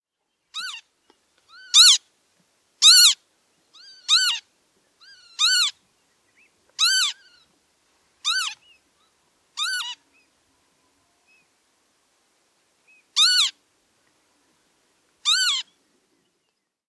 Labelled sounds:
Northern Lapwing (Vanellus vanellus)
- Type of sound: alarm call
- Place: Herøy, Nordland, Norway
- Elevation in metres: 0
- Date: 2018-05-29 22:30